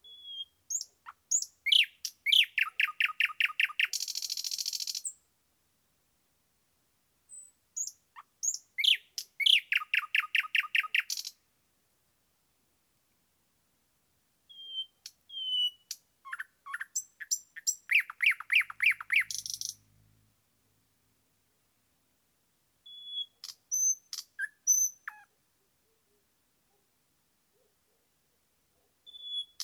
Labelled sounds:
Thrush Nightingale (Luscinia luscinia)
- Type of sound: song